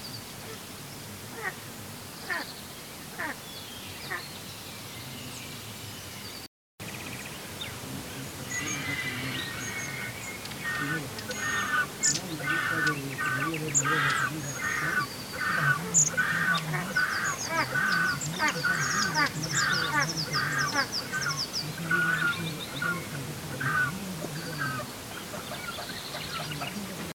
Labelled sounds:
Spanish Imperial Eagle (Aquila adalberti)
- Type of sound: call, quiet calls
- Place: Portilla del Tietar, PN Monfragüe, Extremadura, Spain
- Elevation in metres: 240
- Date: 2014-04-06 17:20